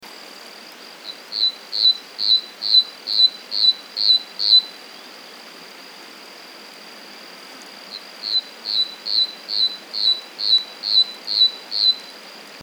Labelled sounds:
Javan Bush Warbler (Locustella montis)
- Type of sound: song
- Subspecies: timorensis
- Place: Alor: east of Mainang, East Nusa Tenggara, Indonesia
- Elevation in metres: 1000
- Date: 2013-10-20 07:35